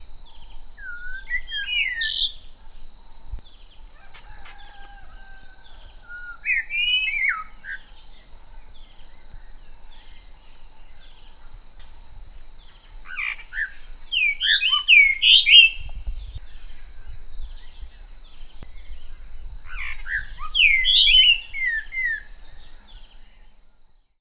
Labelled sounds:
Rufous-tailed Palm Thrush (Cichladusa ruficauda)
- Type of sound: song
- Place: Kunene Region, Namibia
- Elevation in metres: 750
- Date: 2018-11-06 05:00